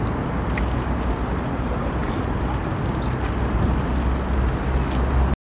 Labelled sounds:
White Wagtail (Motacilla alba)
- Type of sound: flight call
- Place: Bușteni, Orașul Bușteni, Județul Prahova, Romania
- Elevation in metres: 850
- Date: 2015-03-24 15:30